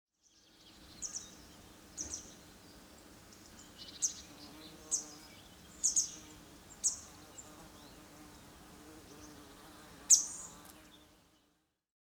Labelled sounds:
Grey Wagtail (Motacilla cinerea)
- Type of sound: flight call
- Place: Cordes-sur-Ciel, Tarn, Occitanie, France
- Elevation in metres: 280
- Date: 2022-10-23 08:15
- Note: High-pass filtered. r4r + stereo clippy em272